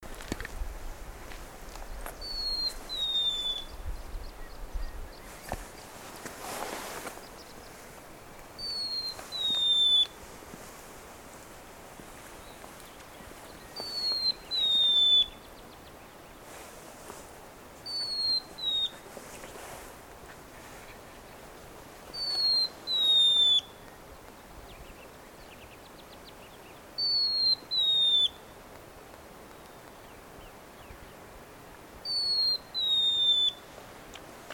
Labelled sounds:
Buff-breasted Mountain Tanager (Dubusia taeniata)
- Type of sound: song
- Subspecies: taeniata
- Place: PNN Sumapáz, laguna de Chisacá, Colombia
- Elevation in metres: 3700
- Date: 2019-04-04 07:08
- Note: In open paramo, not in the forest, alone. Sunny day